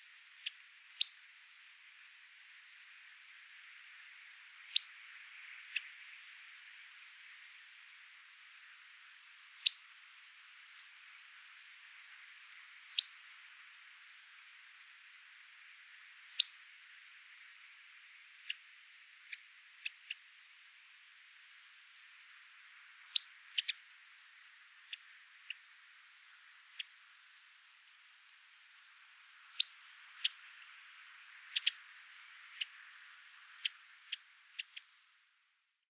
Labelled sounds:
Rock Bunting (Emberiza cia)
- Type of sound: call